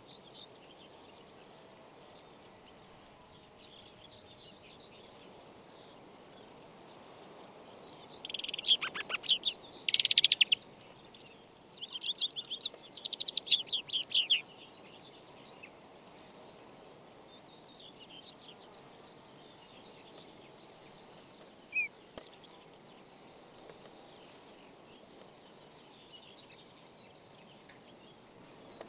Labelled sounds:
Red-backed Shrike (Lanius collurio)